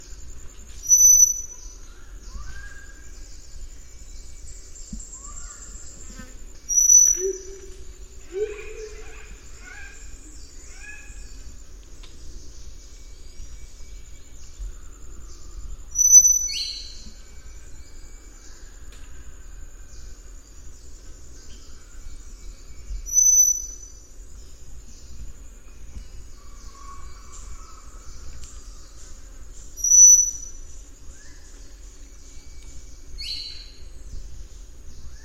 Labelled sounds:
Malabar Whistling Thrush (Myophonus horsfieldii)
- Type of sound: call
- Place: Khotigao, Uttara Kannada, Goa, India
- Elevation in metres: 110
- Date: 2009-03-09 09:10